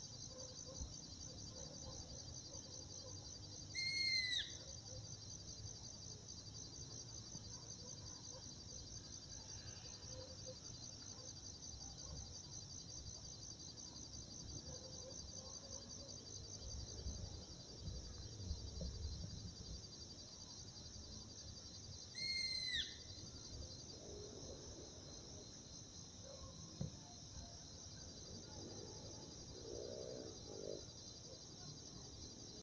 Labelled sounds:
Striped Owl (Asio clamator)
- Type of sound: song